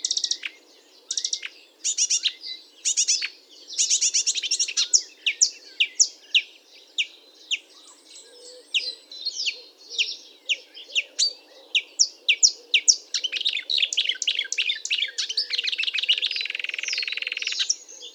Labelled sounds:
Marsh Warbler (Acrocephalus palustris)
- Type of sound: song